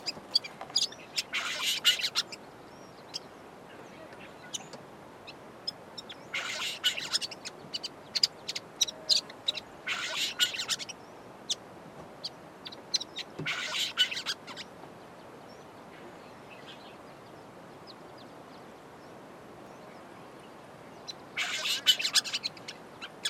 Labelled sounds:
Cape Sugarbird (Promerops cafer)
- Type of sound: song
- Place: Grahamstown, Western District, Eastern Cape, South Africa
- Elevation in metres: 650
- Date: 2019-09-28 09:30
- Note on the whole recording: A male bird was singing from the top of a wild pomegranate bush (Burchellia bubalina) on a hot morning in spring. This bird was doing a lot of chips and chirps in between the song phrases